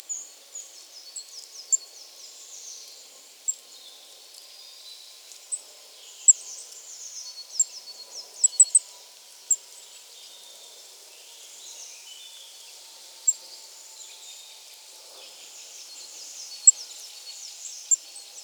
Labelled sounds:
Goldcrest (Regulus regulus)
- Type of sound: call
- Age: adult
- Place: Hesse (near Bad Vilbel), Darmstadt, Hessen, Germany
- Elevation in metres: 150
- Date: 2021-03-05 11:00
- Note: 2 birds foraging